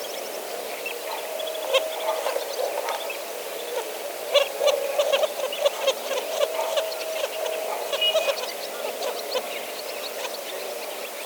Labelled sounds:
Wilson's Phalarope (Phalaropus tricolor)
- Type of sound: alarm call, call
- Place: Tláhuac, Mexico City, Mexico
- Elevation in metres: 2200
- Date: 2020-08-19 08:30
- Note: Mic parabólico MA1Len 13" en Tascam DR-40x